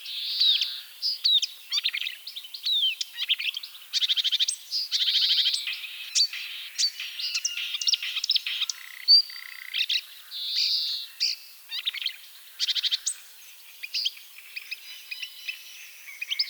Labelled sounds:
Marsh Warbler (Acrocephalus palustris)
- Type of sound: song